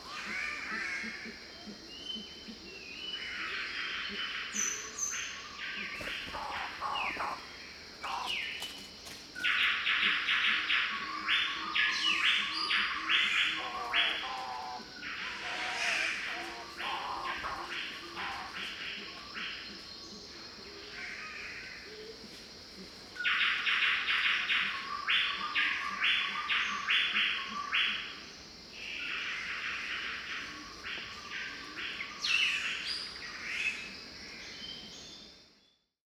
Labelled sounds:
Chowchilla (Orthonyx spaldingii)